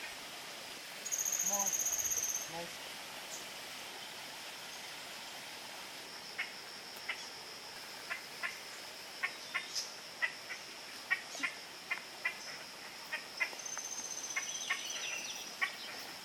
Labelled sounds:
White-wedged Piculet (Picumnus albosquamatus)
- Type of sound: song
- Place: Taquaral de Goiás, Taquaral de Goiás, Goiás, Brazil
- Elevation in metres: 750
- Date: 2022-12-19 11:22